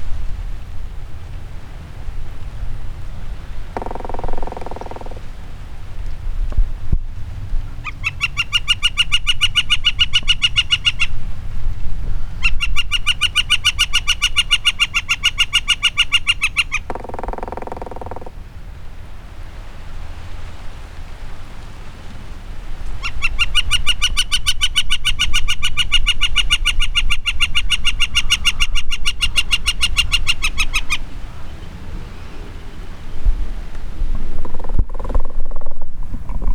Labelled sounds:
Northern Flicker (Colaptes auratus)